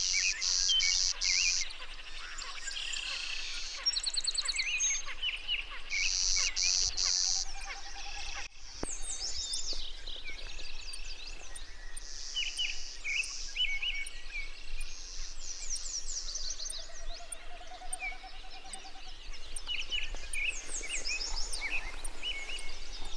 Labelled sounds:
Clay-colored Sparrow (Spizella pallida)